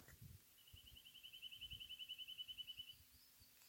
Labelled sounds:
Corsican Nuthatch (Sitta whiteheadi)
- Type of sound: song
- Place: Regional Natural Park of Corsica (near Corte), Haute-Corse, Corse, France
- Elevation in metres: 1600
- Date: 2019-05-07 15:00